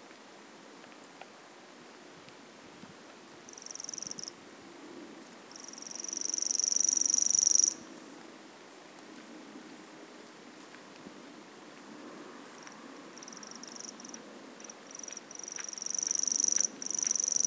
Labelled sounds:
Common Grasshopper Warbler (Locustella naevia)
- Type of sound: song